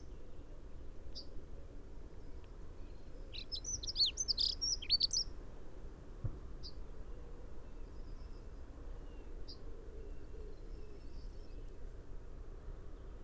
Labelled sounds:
Dunnock (Prunella modularis)
- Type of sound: song